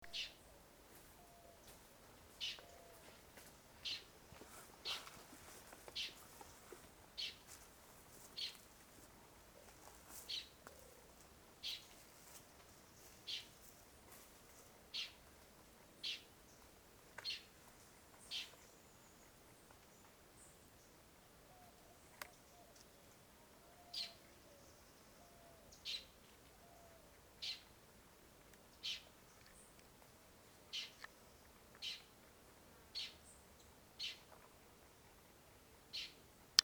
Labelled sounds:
Jamaican Tody (Todus todus)
- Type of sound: call
- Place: Green Castle Estate, Robins Bay, Saint Mary Parish, Jamaica
- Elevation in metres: 70
- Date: 2015-01-16 10:00